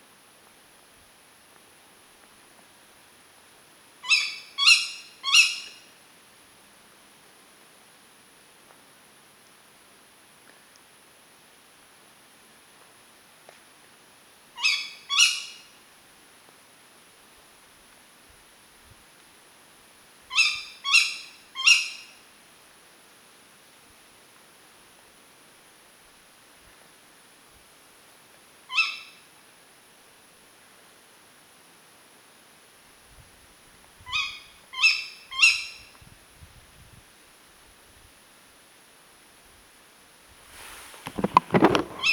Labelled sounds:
Tawny Owl (Strix aluco)